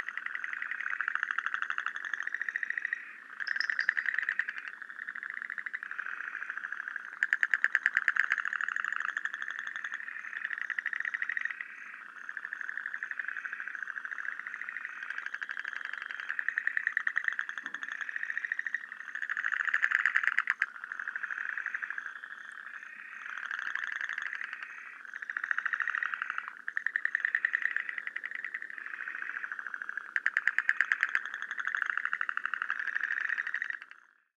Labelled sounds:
Painted Burrowing Frog (Neobatrachus sudelli)
- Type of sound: advertisement call